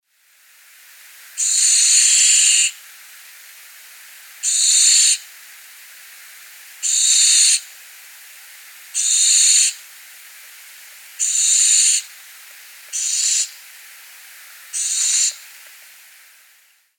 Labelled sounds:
American Barn Owl (Tyto furcata)
- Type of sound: call
- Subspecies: tuidara
- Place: PN Lago Puelo, Chubut, Argentina